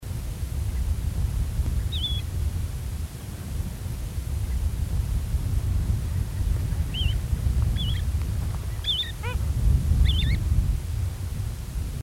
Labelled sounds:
American Golden Plover (Pluvialis dominica)
- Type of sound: flight call, flight calls of single bird
- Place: Argentina Jujuy: Laguna de Pozuelo, Argentina
- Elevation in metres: 3680
- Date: 2009-03-21 11:10